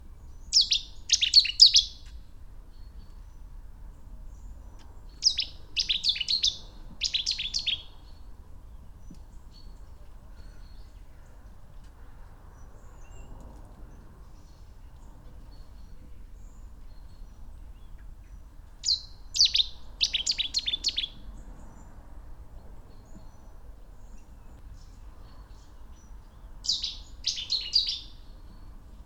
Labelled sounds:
Cetti's Warbler (Cettia cetti)
- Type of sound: song
- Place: Sucé-sur-Erdre, Loire-Atlantique, Pays de la Loire, plaine de Mazerolles, France
- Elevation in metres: 10
- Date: 2016-11-11 08:00
- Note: Recorded with Tascam DR05 and amplified parabole Wildtronics, mono model - Normalized with Audacity - 44 - Sucé-sur-Erdre, Mazerolles. Le 11 novembre 2016